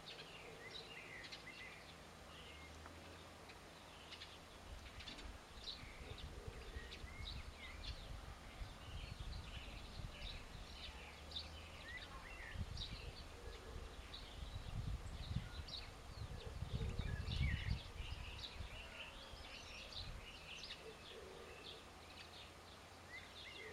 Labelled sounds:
Common Wood Pigeon (Columba palumbus)
- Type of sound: song